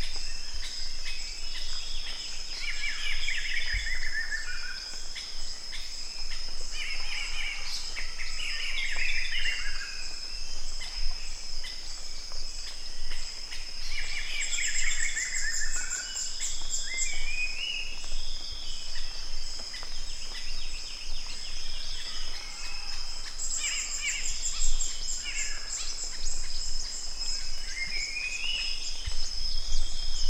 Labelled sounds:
Northern Golden Bulbul (Hypsipetes longirostris)